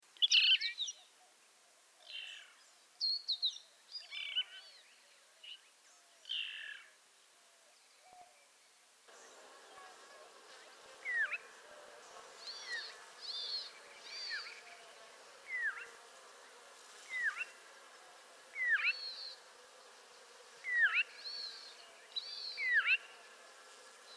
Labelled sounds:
Phainopepla (Phainopepla nitens)
- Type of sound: call, song
- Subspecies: lepida
- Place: San Zacarias, S of San Ignacio, Baja California Sur, Mexico
- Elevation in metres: 100
- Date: 2021-04-24 10:21